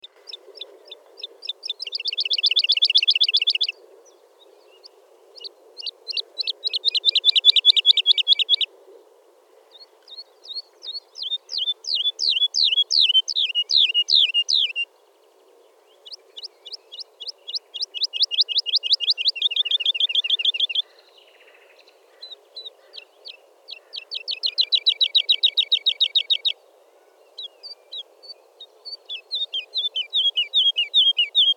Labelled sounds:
Woodlark (Lullula arborea)
- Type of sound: song
- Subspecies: arborea
- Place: Forêt Domaniale des Trois Pignons (near Arbonne-la-Forêt), Seine-et-Marne, Île-de-France, France
- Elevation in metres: 70
- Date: 2016-04-02 11:30